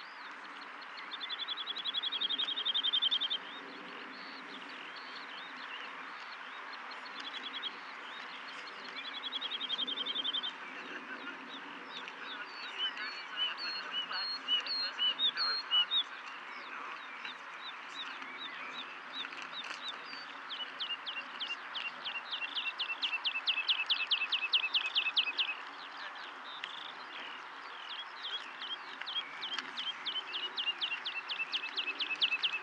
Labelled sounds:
Woodlark (Lullula arborea)
- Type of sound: song